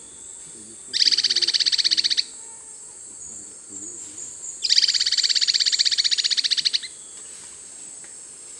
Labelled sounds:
Spot-winged Antbird (Myrmelastes leucostigma)
- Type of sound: alarm call
- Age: adult
- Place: San Lorenzo, Loreto, Peru
- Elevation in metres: 160
- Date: 2022-11-05 09:30